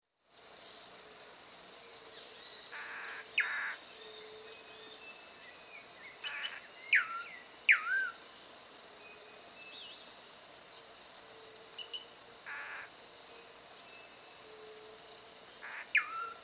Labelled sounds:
Blue Manakin (Chiroxiphia caudata)
- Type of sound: call, song
- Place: Capanema, Capanema, Parana, Brazil
- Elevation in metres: 240
- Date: 2014-12-13 08:00